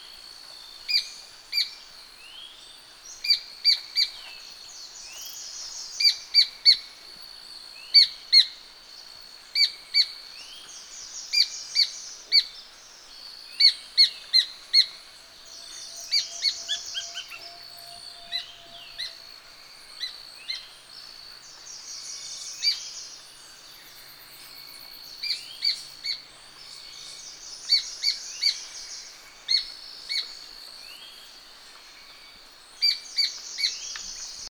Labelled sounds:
Black-billed Treehunter (Thripadectes melanorhynchus)
- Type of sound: song